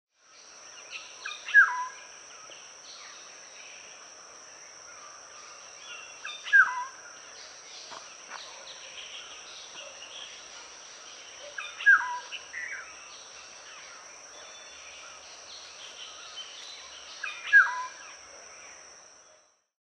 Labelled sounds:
Black-hooded Oriole (Oriolus xanthornus)
- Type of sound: song
- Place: Kitulgala village area, Sri Lanka
- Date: 2016-03-21 6:00